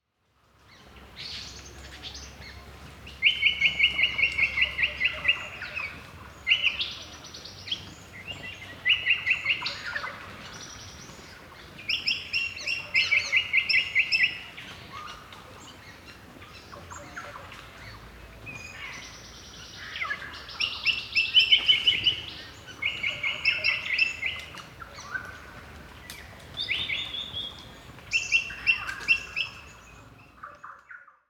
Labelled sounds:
Graceful Honeyeater (Microptilotis gracilis)
- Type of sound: call
- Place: Coen River, Oyala Thumotang National Park, Queensland, Australia
- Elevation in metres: 80
- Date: 2018-08-31 07:00
- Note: Variety of calls